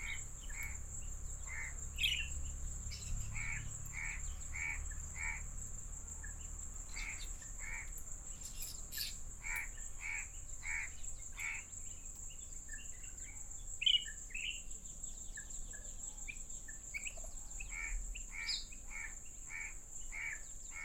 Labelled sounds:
White-throated Bee-eater (Merops albicollis)
- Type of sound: call
- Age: adult
- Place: Plot 41a, Garoda, Watamu, Kilifi County, Kenya
- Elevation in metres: 10
- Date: 2021-03-01 07:30
- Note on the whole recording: Birds were perching on tops of trees and electricity cables in the garden - which is large with open areas, bush and taller trees